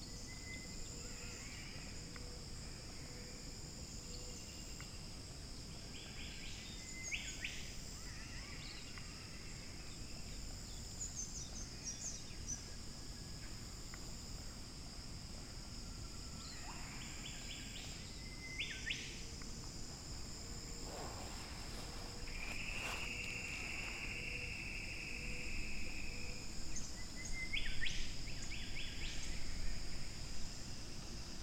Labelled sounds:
Australian Golden Whistler (Pachycephala pectoralis)
- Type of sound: song